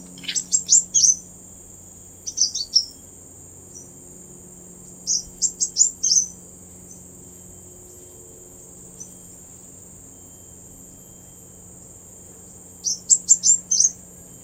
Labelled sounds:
Crimson Sunbird (Aethopyga siparaja)
- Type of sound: song
- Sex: male
- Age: adult
- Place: Dairy Farm Nature Park, Singapore
- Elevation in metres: 50
- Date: 2021-09-26 09:40